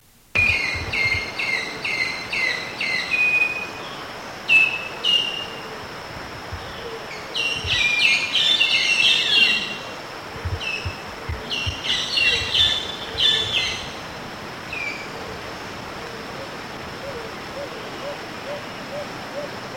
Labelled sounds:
Red-cheeked Parrot (Geoffroyus geoffroyi)
- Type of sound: call
- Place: Indonesia Kai Besar, Indonesia
- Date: 1998-03-24